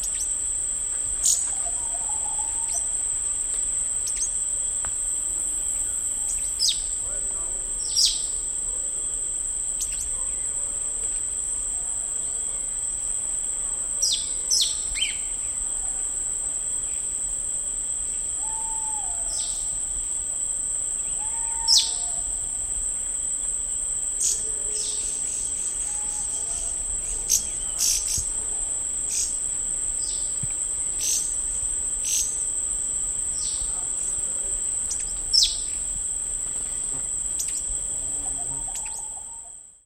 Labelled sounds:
Yellow-green Grosbeak (Caryothraustes canadensis)